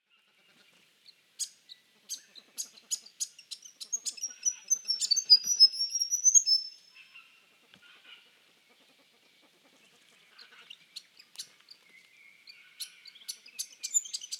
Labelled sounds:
Grey Fantail (Rhipidura albiscapa)
- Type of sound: call, song
- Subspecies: preissi
- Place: Old Mill Dam, Dryandra Woodland, Western Australia, Australia
- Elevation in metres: 320
- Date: 2017-07-25 07:00